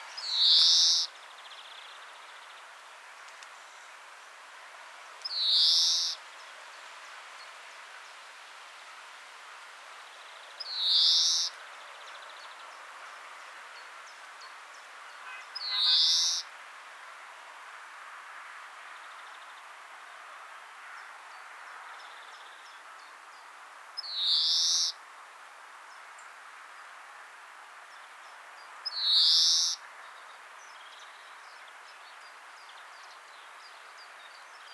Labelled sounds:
European Greenfinch (Chloris chloris)
- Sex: male
- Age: adult
- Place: De Held, Groningen, Netherlands
- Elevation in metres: 10
- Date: 2022-05-10 19:30